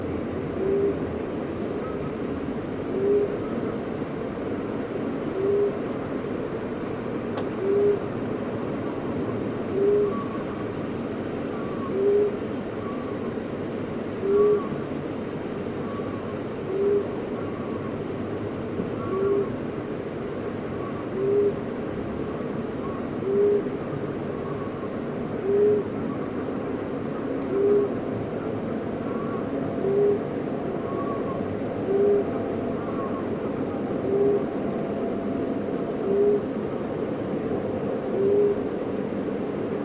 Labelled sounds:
Long-eared Owl (Asio otus)
- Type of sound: call
- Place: Driel, Overbetuwe, Gelderland, Netherlands
- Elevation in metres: 10
- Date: 2018-04-18 03:00